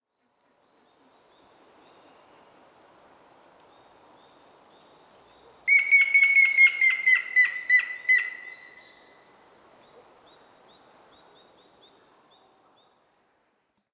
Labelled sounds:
Grey-headed Woodpecker (Picus canus)
- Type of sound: song
- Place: ROD Browarnik (near Tychy), Tychy, śląskie, Poland
- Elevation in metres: 260
- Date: 2021-02-28 10:51